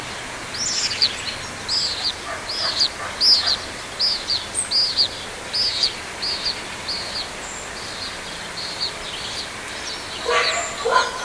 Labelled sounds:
Pallid Swift (Apus pallidus)
- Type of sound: song
- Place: Casale Poggio del Tiglio, Viagrande, Provincia di Catania, Sicilia, Italy
- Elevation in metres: 550
- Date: 2019-07-19 16:27
- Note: Clearly Apus apus or Apus pallidus, but which one?